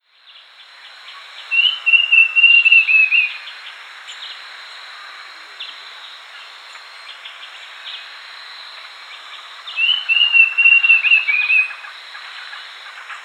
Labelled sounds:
Pale Blue Flycatcher (Cyornis unicolor)
- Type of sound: song
- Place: Back to Nature Eco Resort - Pokhara, Kaski, Gandaki Province, Nepal
- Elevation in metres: 1030
- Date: 2023-11-01 09:47
- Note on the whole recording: Initially not sure whether Puff-throated Babbler or Pale Blue Flycatcher, but matches more closely wiht Pale Blue Flycatcher. Both species were present this morning. Scrub at edge of hill forest